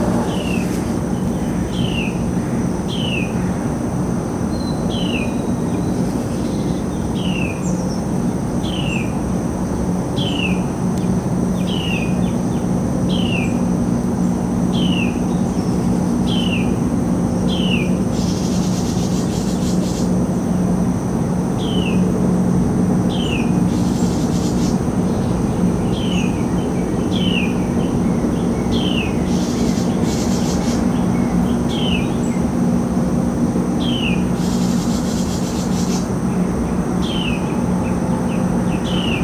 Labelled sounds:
Carolina Wren (Thryothorus ludovicianus)
- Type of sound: call
- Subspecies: ludovicianus
- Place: CDT United States La Porte, Texas, United States
- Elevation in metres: 4
- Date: 2010-06-05 07:11